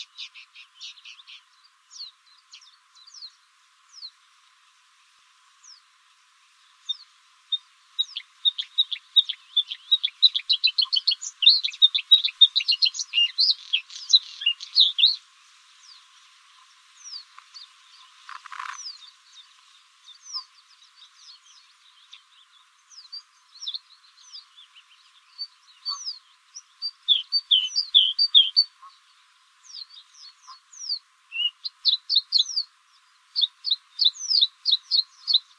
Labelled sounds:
Bluethroat (Luscinia svecica)
- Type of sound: song